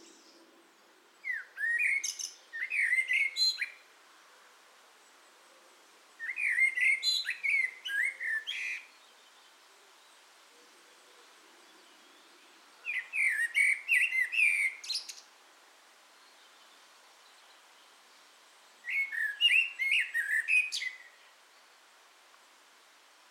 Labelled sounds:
Common Blackbird (Turdus merula)
- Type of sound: song